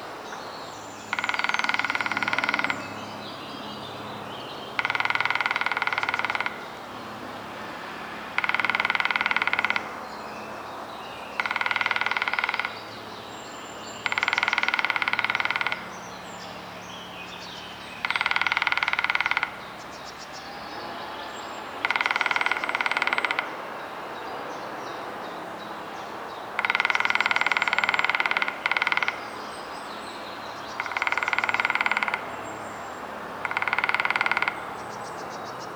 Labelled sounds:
Lesser Spotted Woodpecker (Dryobates minor)